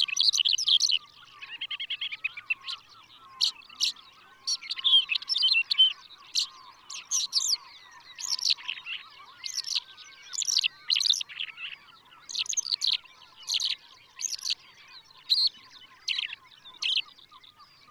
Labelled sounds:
Asian Short-toed Lark (Alaudala cheleensis)
- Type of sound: call